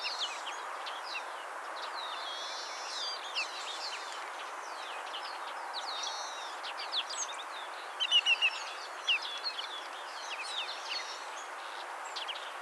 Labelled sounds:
Lesser Yellowlegs (Tringa flavipes)